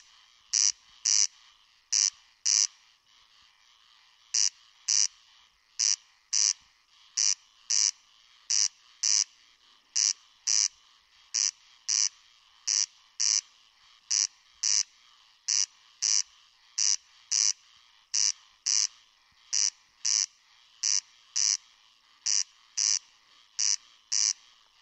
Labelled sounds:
Corn Crake (Crex crex)
- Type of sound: song